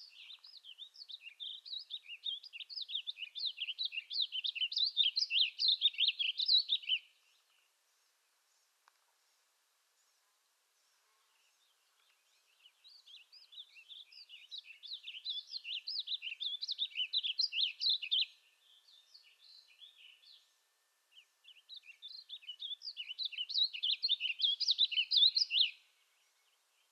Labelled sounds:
Warbling Vireo (Vireo gilvus)
- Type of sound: song